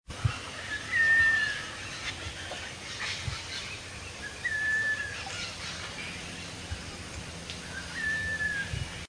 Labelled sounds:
Cinnamon Attila (Attila cinnamomeus)
- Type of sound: call
- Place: Iranduba, Amazonas (Ilha da Marchantaria), Brazil
- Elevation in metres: 10
- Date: 2002-09-04 07:00
- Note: Bird calling from flooded varzea forest. Identified by Peter Boesman